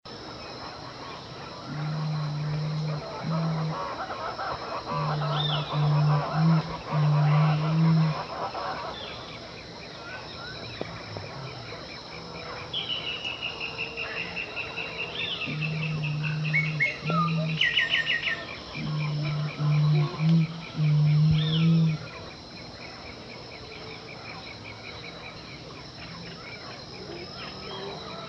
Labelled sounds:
Bare-faced Curassow (Crax fasciolata)
- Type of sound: song
- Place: Rio Pixaim, Poconé, Mato Grosso, Brazil
- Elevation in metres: 120
- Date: 2004-07-10 07:00
- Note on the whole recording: DCB 476-17